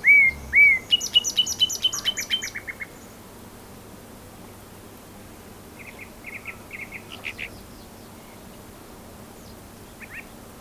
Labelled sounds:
Common Nightingale (Luscinia megarhynchos)
- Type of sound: song